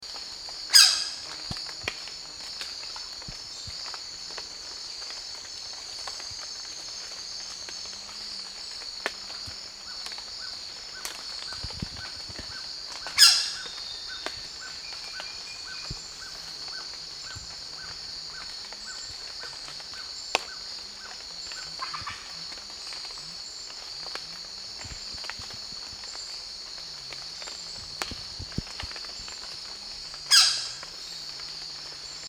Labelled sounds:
Black-necked Red Cotinga (Phoenicircus nigricollis)
- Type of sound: song
- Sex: male
- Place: Jaci-Paraná, Porto Velho, Rondônia, Brazil
- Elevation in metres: 120
- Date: 2018-08-15 09:30